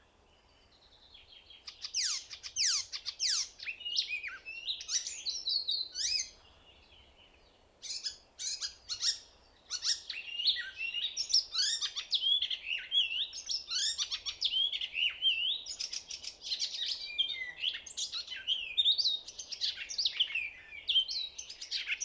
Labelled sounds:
Icterine Warbler (Hippolais icterina)
- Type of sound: song